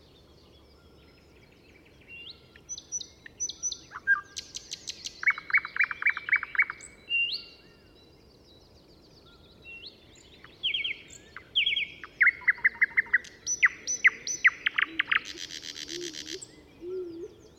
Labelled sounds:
Thrush Nightingale (Luscinia luscinia)
- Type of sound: song